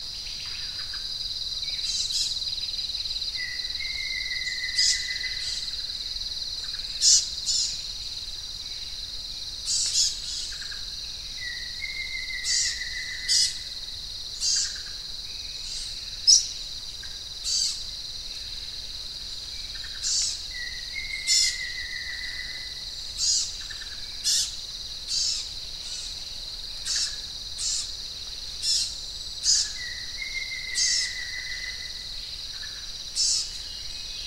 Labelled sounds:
Red-legged Honeycreeper (Cyanerpes cyaneus)
- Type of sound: call
- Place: Bonampak, Chiapas, Mexico
- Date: 2003-04-10 18:00
- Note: ID certainty 100%. (Archiv. tape 165 side B track 13 seq. C)